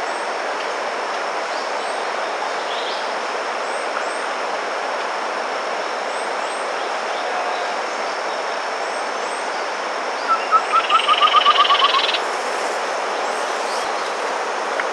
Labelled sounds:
Crescent-chested Babbler (Cyanoderma melanothorax)
- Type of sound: song